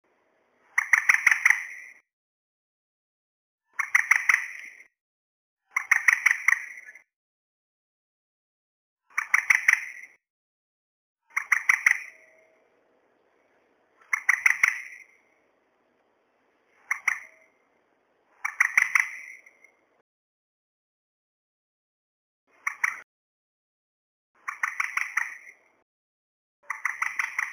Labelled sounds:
Common Moorhen (Gallinula chloropus)
- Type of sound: call
- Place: Wrocław, Wrocław, Województwo dolnośląskie, Poland
- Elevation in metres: 120
- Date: 2015-03-15 00:30
- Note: Record was coverted from AMR to MP3. From record removed noise, bird voalized by 3 days on the small reed bed, always at night, during well weather (no wind or weak, no precipitation)